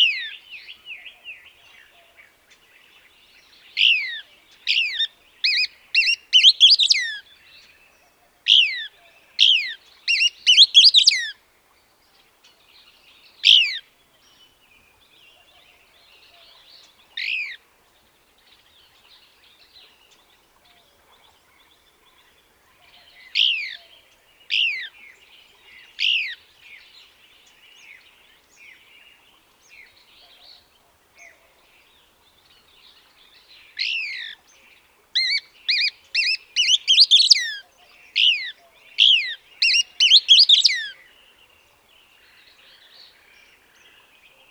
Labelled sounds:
Couch's Kingbird (Tyrannus couchii)
- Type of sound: song